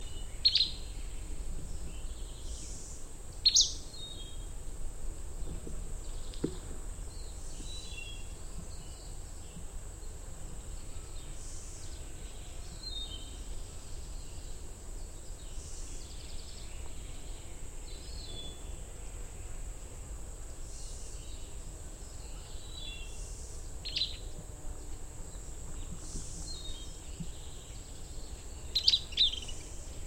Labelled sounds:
Buff-breasted Flycatcher (Empidonax fulvifrons)
- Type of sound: song
- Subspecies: rubicundus
- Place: La grande Palapa Milpa Alta (near Ciudad de México), Ciudad de México, Mexico
- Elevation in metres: 2900
- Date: 2016-06-26 12:00
- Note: wildtronics mono amplified DR 05 Pine oak forest